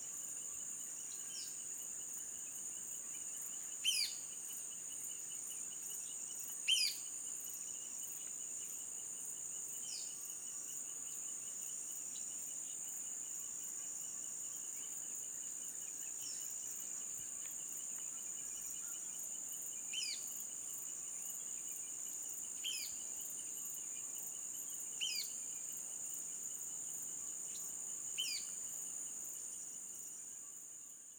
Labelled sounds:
Naked-faced Barbet (Gymnobucco calvus)
- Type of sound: call